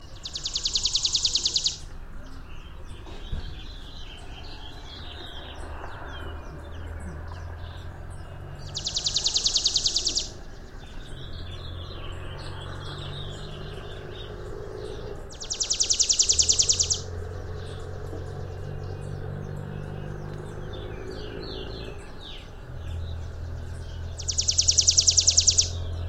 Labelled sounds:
Chipping Sparrow (Spizella passerina)
- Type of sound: song
- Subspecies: mexicana
- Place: Isla de las aves, Atlacomulco, Estado de México, Mexico
- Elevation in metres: 2700
- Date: 2017-06-23 08:00